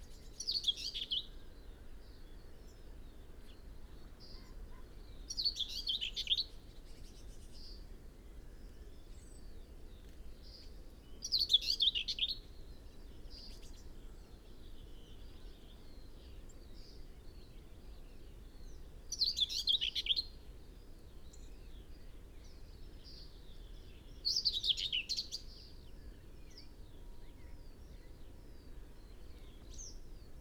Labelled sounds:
Common Whitethroat (Curruca communis)
- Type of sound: song